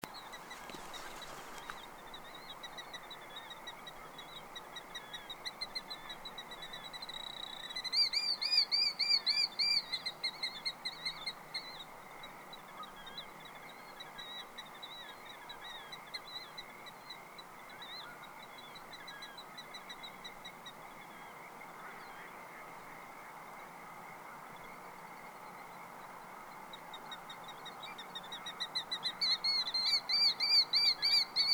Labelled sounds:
Killdeer (Charadrius vociferus)
- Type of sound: call
- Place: Martindale Flats, Central Saanich, Vancouver Island, BC, Canada
- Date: 2013-03-22 20:07